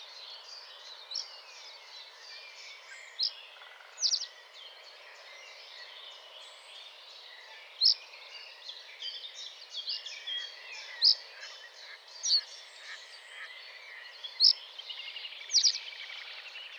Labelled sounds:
Common Reed Bunting (Emberiza schoeniclus)